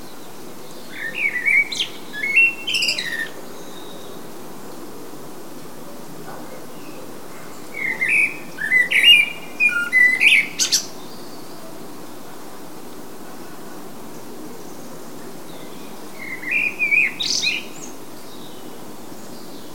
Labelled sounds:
Common Blackbird (Turdus merula)
- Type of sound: song